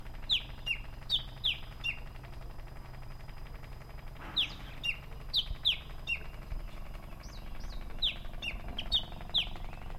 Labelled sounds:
Scarlet-chested Sunbird (Chalcomitra senegalensis)
- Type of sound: song
- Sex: male
- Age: adult
- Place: Wild Fig Farm, Wild Fig Country Estate, South Africa
- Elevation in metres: 900
- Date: 2018-12-30 10:00